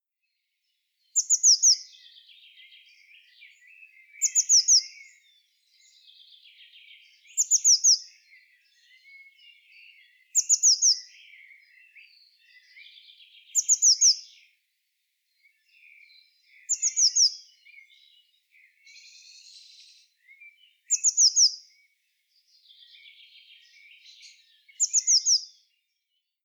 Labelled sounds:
Eurasian Blue Tit (Cyanistes caeruleus)
- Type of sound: song
- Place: Essen-Werden, Ruhrgebiet, Nordrhein-Westfalen, Germany
- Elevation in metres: 90
- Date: 2017-04-01 06:48